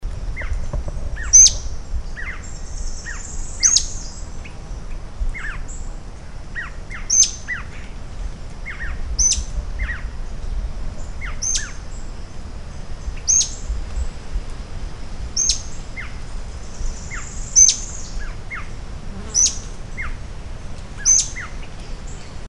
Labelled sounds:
Ochre-cheeked Spinetail (Synallaxis scutata)
- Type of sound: call
- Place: Serrania Iñao, Ticucha, Chuquisaca, Bolivia
- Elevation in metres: 1615
- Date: 2004-12-04 10:28